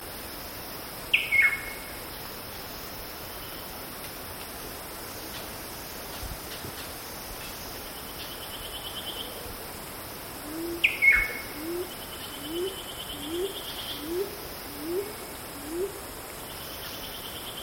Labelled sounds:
Black-sided Robin (Poecilodryas hypoleuca)
- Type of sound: song
- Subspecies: hypoleuca
- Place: East Levee, Freeport, Papua, Indonesia
- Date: 2002-04-08 07:30